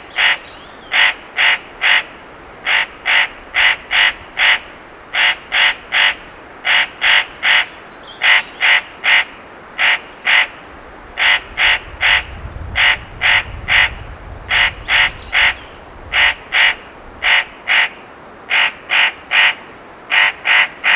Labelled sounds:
Spotted Nutcracker (Nucifraga caryocatactes)